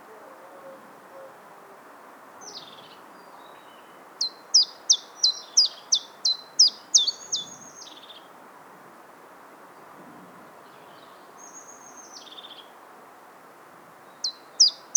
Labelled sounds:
Common Chiffchaff (Phylloscopus collybita)
- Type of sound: song